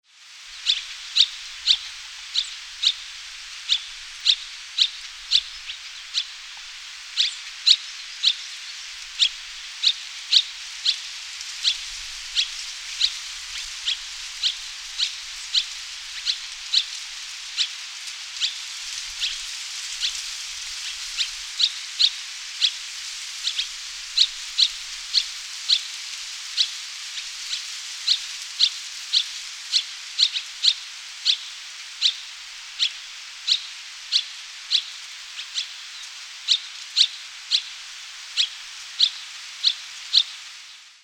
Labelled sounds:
Ivory-backed Woodswallow (Artamus monachus)
- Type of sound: song
- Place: Lore Lindu National Park, Sulawesi, Indonesia
- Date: 2007-10-01